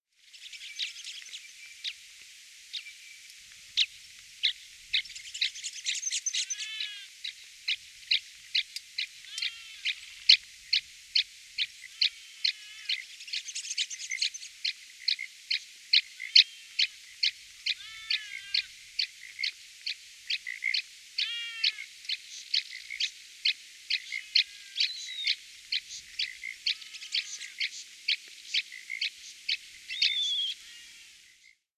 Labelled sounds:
Jalca Tapaculo (Scytalopus frankeae)